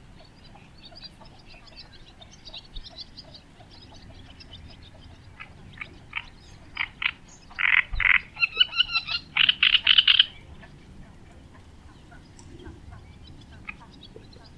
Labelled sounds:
Great Reed Warbler (Acrocephalus arundinaceus)
- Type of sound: song